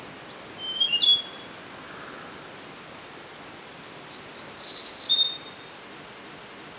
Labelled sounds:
Mountain Tailorbird (Phyllergates cucullatus)
- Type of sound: song
- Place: Ranau District (near Kundasang), Bahagian Pantai Barat, Sabah, Malaysia
- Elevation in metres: 1600
- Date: 1982-11-15 09:00